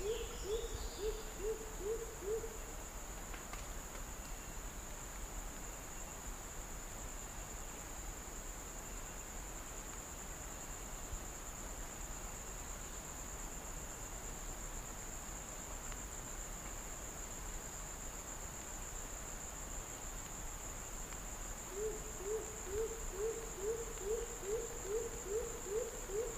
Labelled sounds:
Lemon Dove (Columba larvata)
- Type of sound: song